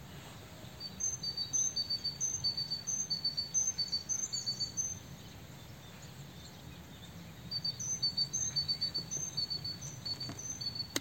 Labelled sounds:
Great Tit (Parus major)
- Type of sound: song